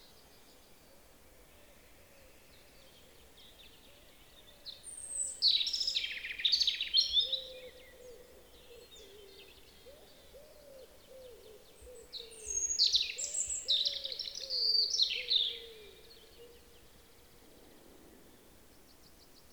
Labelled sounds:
European Robin (Erithacus rubecula)
- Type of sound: song